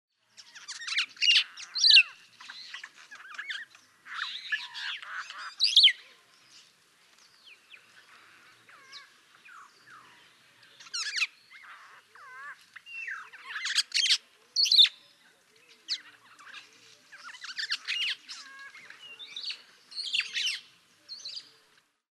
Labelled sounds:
Superb Starling (Lamprotornis superbus)
- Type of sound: song
- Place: Simbo resort, Lake Langano, Ethiopia
- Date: 2015-12-08 9:00